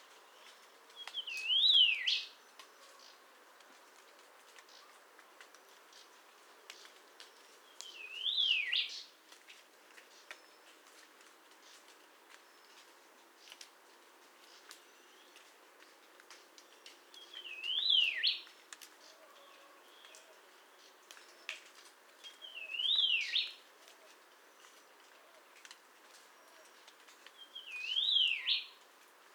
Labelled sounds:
Sunda Bush Warbler (Horornis vulcanius)
- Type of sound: song